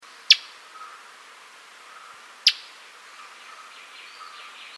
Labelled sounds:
Evergreen Forest Warbler (Bradypterus lopezi)
- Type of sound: call
- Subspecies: usambarae
- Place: Taita Hills, Chawia Forest, Kenya
- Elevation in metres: 1600
- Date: 2009-06-26